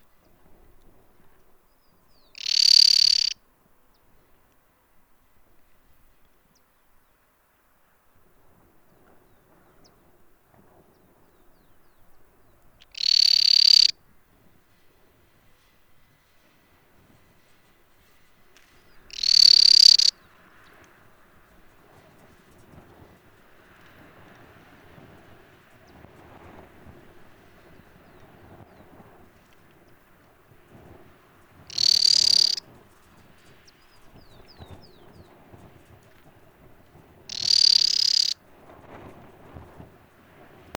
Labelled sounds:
Band-tailed Earthcreeper (Ochetorhynchus phoenicurus)
- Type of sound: song